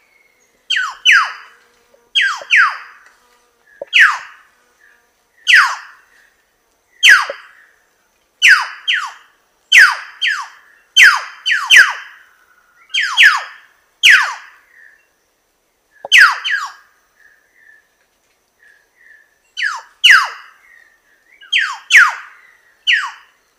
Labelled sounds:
Azure-naped Jay (Cyanocorax heilprini)
- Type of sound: call